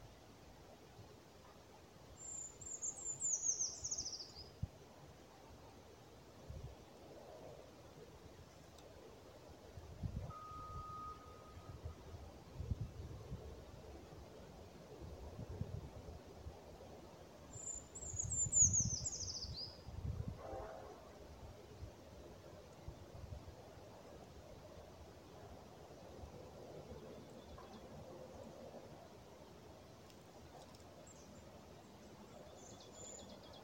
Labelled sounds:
Eurasian Treecreeper (Certhia familiaris)
- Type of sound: song
- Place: Kopačevo, Općina Bilje, Osijek-Baranja County, Croatia
- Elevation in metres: 80
- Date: 2022-02-23 12:00